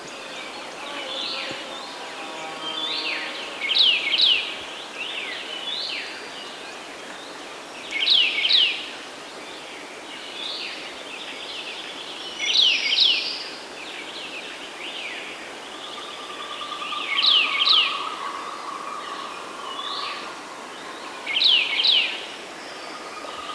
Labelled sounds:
Brown Bullfinch (Pyrrhula nipalensis)
- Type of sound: song